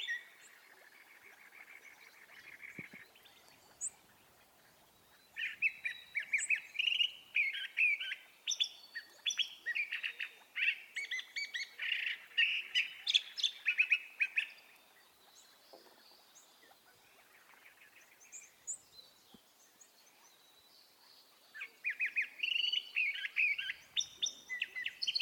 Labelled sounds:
Curve-billed Thrasher (Toxostoma curvirostre)
- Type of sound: song